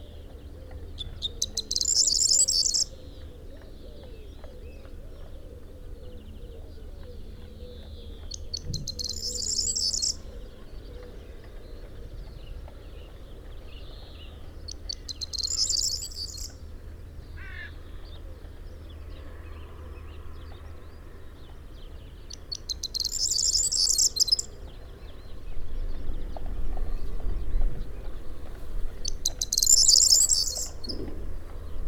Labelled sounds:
Corn Bunting (Emberiza calandra)
- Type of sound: song